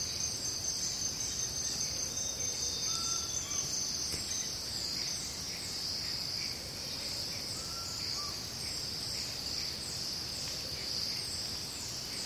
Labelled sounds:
Large-headed Flatbill (Ramphotrigon megacephalum)
- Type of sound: song
- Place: Parque Zoobotânico da Universidade Federal do Acre, Brazil
- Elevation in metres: 160
- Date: 2018-04-14 07:30